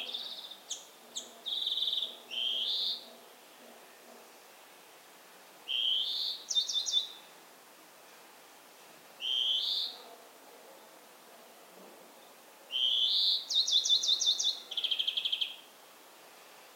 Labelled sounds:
European Greenfinch (Chloris chloris)
- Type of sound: song